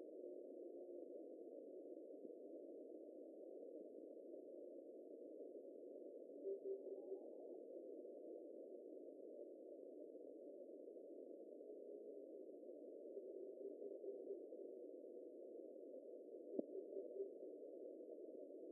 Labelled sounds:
Oriental Cuckoo (Cuculus optatus)
- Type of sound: song